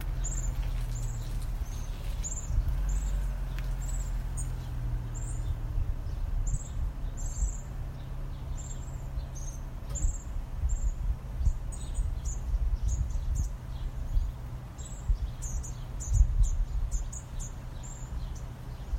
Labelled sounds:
American Bushtit (Psaltriparus minimus)
- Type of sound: call
- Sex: female, male
- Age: adult
- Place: Wedgwood, Seattle, King County, Washington, United States
- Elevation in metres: 100
- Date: 2018-11-02 14:00
- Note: Recorded with Voice Memos on iPhone7, normalized to -3dB and converted to mp3. Beginning and end trimmed to remove noises by the recordist but otherwise no modifications. Group of birds foraging in our back yard (large Cedar tree, rhododendrons, forsythia, lilac tree, snowberry)